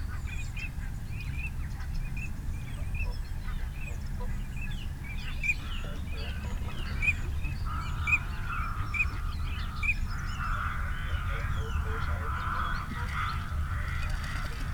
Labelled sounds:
Song Thrush (Turdus philomelos)
- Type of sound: song